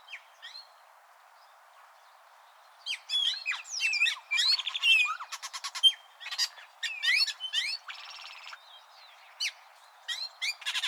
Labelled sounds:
Austral Blackbird (Curaeus curaeus)
- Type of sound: song